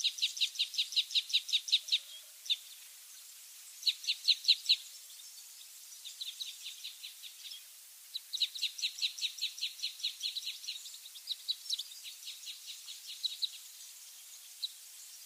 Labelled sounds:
Red Crossbill (Loxia curvirostra)